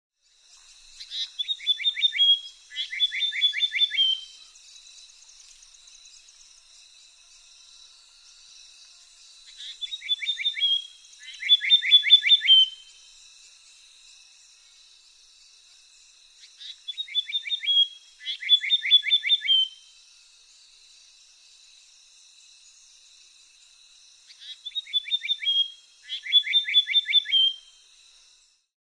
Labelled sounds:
Red-bellied Paradise Flycatcher (Terpsiphone rufiventer)
- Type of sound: song
- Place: Ankasa NR, Ghana
- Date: 2022-03-26 06:00